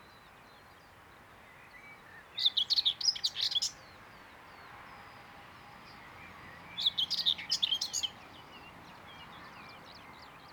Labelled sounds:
Common Whitethroat (Curruca communis)
- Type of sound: song